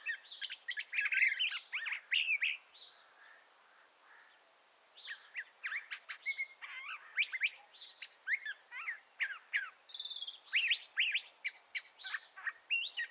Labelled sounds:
Curve-billed Thrasher (Toxostoma curvirostre)
- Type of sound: song